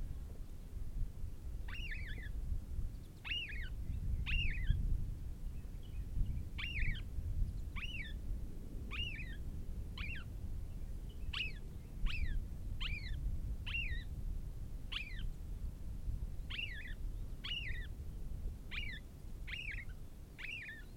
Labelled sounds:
Grey Hypocolius (Hypocolius ampelinus)
- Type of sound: call